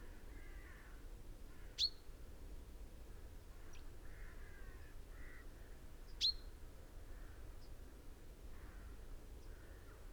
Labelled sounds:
Common Chaffinch (Fringilla coelebs)